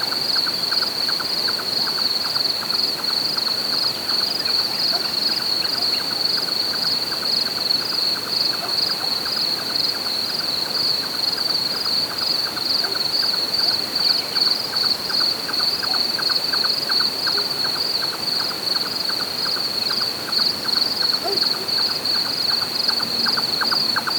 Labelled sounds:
Red-necked Nightjar (Caprimulgus ruficollis)
- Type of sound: song